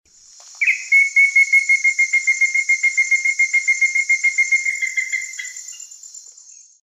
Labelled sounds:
Black-faced Antthrush (Formicarius analis)
- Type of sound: alarm call, call
- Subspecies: zamorae
- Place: Sucumbíos: 'La Selva Jungle Lodge', n bank Río Napo, Ecuador
- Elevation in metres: 220